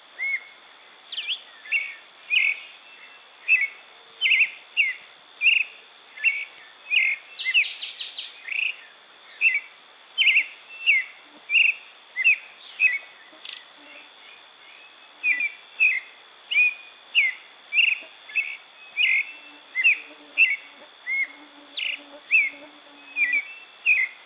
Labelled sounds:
Creamy-bellied Thrush (Turdus amaurochalinus)
- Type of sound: song